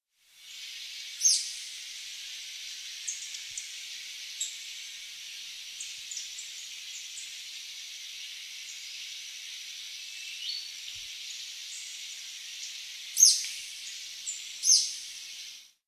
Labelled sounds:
Inca Flycatcher (Leptopogon taczanowskii)